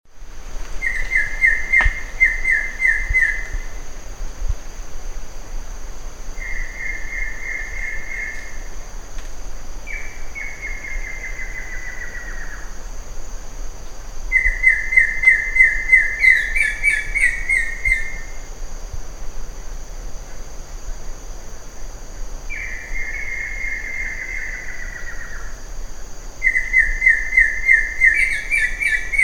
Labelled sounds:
Goeldi's Antbird (Percnostola goeldii)
- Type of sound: song
- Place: Pantiacolla Lodge, Manu, Madre de Dios, Peru
- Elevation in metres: 450
- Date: 2009-06-02 11:15